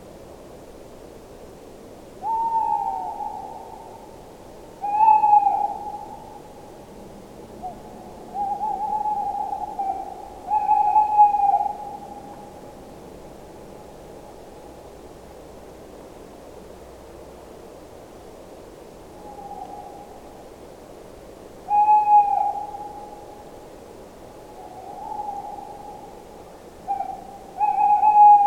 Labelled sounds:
Tawny Owl (Strix aluco)